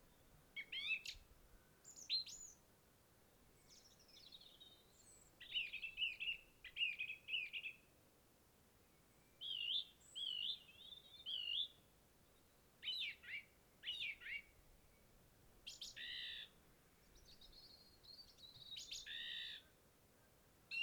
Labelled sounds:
Song Thrush (Turdus philomelos)